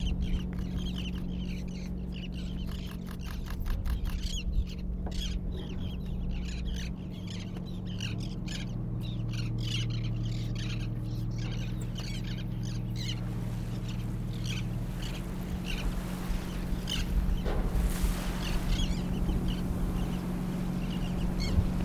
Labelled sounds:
Roseate Tern (Sterna dougallii)
- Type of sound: call, flight call
- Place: Xiaogang District, Kaohsiung City, Taiwan
- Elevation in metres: 0
- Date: 2022-08-22 07:30